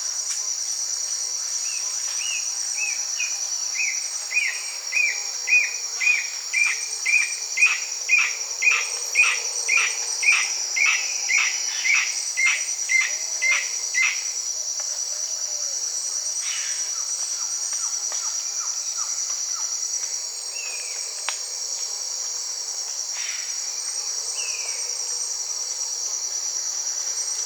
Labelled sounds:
Brown Nunlet (Nonnula brunnea)
- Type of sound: song